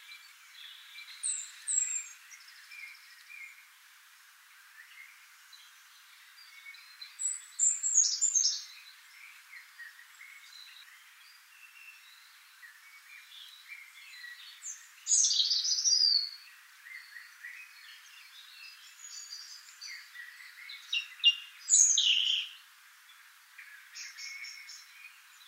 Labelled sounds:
European Robin (Erithacus rubecula)
- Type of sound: song